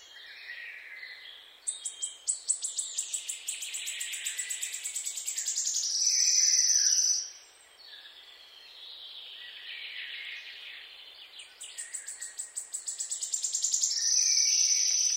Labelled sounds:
Wood Warbler (Phylloscopus sibilatrix)
- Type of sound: song